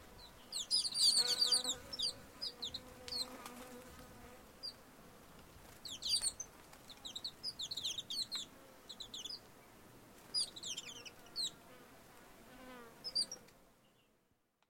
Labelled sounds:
Reunion Grey White-eye (Zosterops borbonicus)
- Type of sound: call
- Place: La Roche Ecrite Nature Reserve, Réunion, France
- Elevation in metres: 1500
- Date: 2019-03-04 15:00